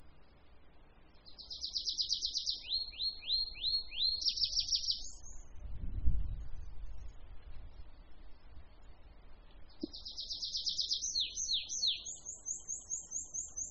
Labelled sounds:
Tree Pipit (Anthus trivialis)
- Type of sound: song
- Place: Arteixo, A Coruña (Galicia), Spain
- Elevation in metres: 90
- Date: 2023-04-29 12:30